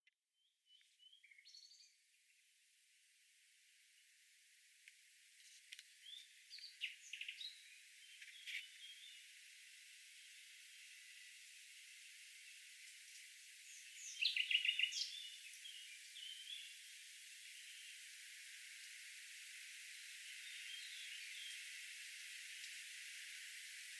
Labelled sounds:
Common Nightingale (Luscinia megarhynchos)
- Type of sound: song
- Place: Tombolo (near Roncà I), Provincia di Padova, Veneto, Italy
- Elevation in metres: 40
- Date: 2017-06-24 15:30